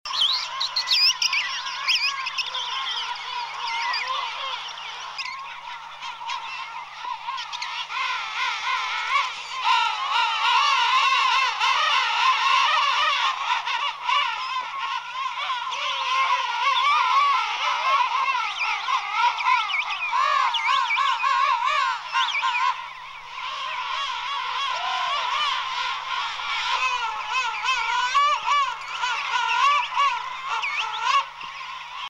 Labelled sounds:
King Penguin (Aptenodytes patagonicus)
- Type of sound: colony
- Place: Australia Macquarie Island, Australia
- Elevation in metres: 1
- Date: 2000-11-29